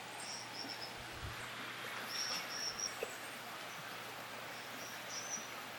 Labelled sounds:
Neotropical Palm Swift (Tachornis squamata)
- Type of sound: flight call
- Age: adult
- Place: Sítio Araras, Cláudia, Mato Grosso, Brazil
- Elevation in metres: 340
- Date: 2023-02-20 15:45
- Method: in the hand